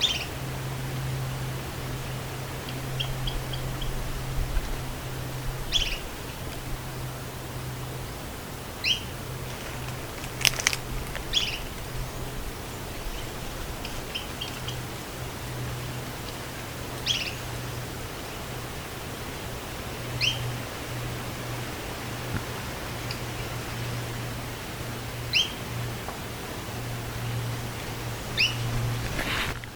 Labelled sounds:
Stripe-necked Tody-Tyrant (Hemitriccus striaticollis)
- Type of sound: call